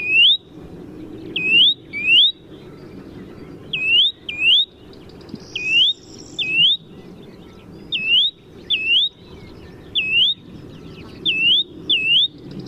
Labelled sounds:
Great Tit (Parus major)